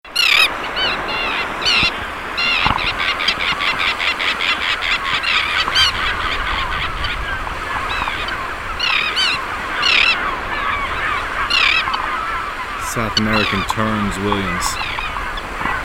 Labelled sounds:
South American Tern (Sterna hirundinacea)
- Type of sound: Call
- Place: Punta Gusano, Puerto Williams, Chile
- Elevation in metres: 0
- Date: 2010-01-16